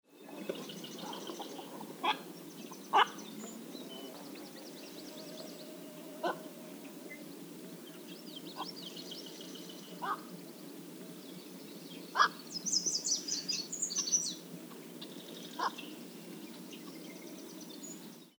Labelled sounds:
Black-crowned Night Heron (Nycticorax nycticorax)
- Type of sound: flight call
- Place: Baie-du-Febvre, Nicolet-Yamaska, Québec, Canada
- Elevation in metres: 10
- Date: 2015-07-04 08:03